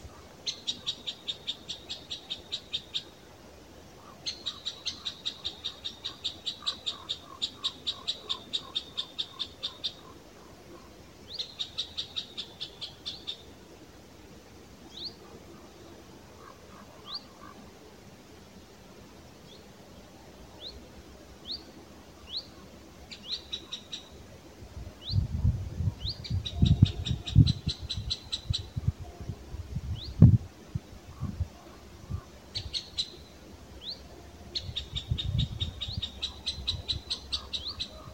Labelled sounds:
Middle Spotted Woodpecker (Dendrocoptes medius)
- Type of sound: call
- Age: adult
- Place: Darda, Općina Darda, Osijek-Baranja County, Croatia
- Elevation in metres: 100
- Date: 2021-10-16 11:00